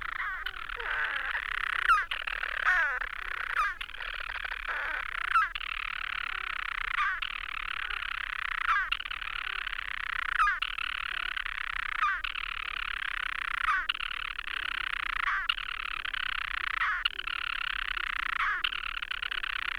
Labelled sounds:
European Storm Petrel (Hydrobates pelagicus)
- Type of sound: song